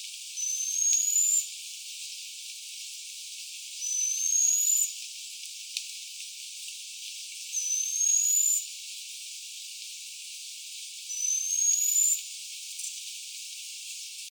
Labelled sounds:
Black-streaked Puffbird (Malacoptila fulvogularis)
- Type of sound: song